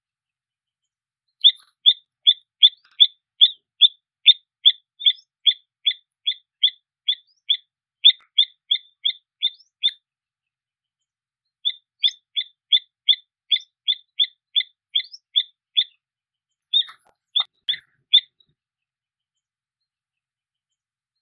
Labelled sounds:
Little Ringed Plover (Charadrius dubius)
- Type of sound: alarm call
- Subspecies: dubius
- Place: General Santos City (Dadiangas) (near General Santos City), South Cotabato, Region XII, Philippines
- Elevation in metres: 0
- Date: 2017-11-24 08:00
- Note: resident race. adult. seems alarm call seen on saltpan